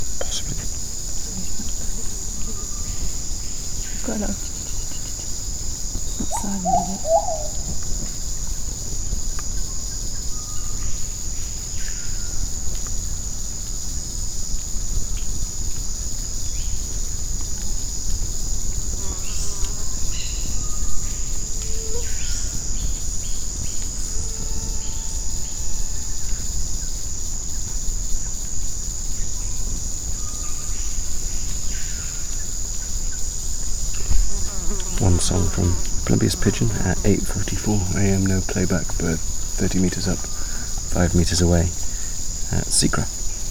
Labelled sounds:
Plumbeous Pigeon (Patagioenas plumbea)
- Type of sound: song
- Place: Peru
- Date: 2009-08-01
- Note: track T2241